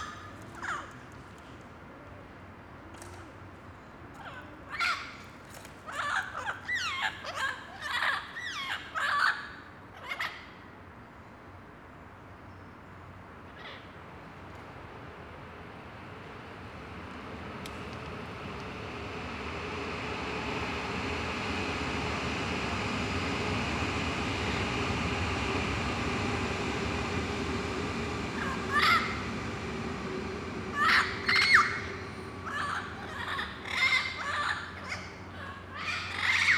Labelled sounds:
Yellow-headed Amazon (Amazona oratrix)
- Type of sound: call